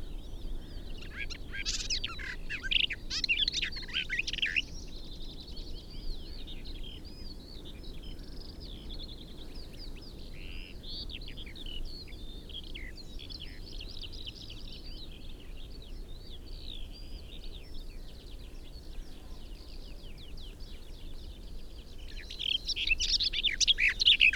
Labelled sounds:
Garden Warbler (Sylvia borin)
- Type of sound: song